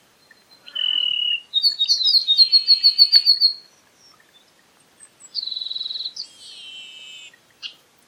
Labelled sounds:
Chestnut-capped Blackbird (Chrysomus ruficapillus)
- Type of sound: call, song
- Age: adult
- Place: Mostardas, Rio Grande do Sul, Brazil
- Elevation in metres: 10
- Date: 2021-11-08 11:17